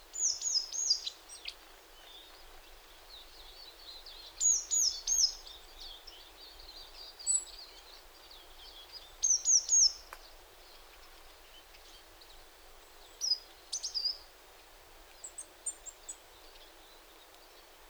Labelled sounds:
Willow Tit (Poecile montanus)